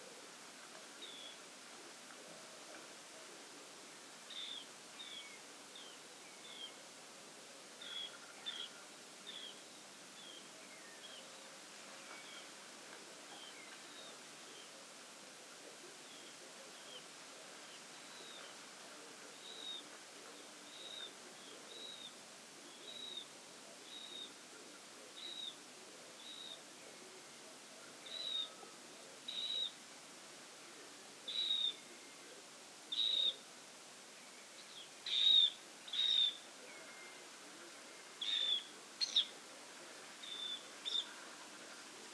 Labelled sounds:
Dunlin (Calidris alpina)
- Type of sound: call, flight call, nocturnal flight call
- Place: Knott End-on-Sea, Fylde, Lancashire, England, United Kingdom
- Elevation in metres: 0
- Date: 2018-08-31 01:13